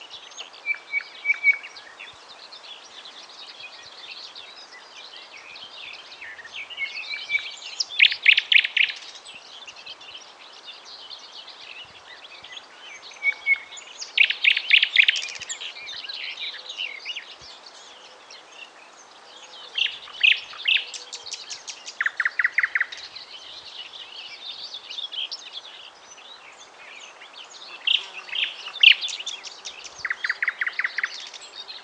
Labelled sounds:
Thrush Nightingale (Luscinia luscinia)
- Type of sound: song
- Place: Falsterbo, Knösen-point, Sweden
- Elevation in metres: 2
- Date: 2011-05-28 09:53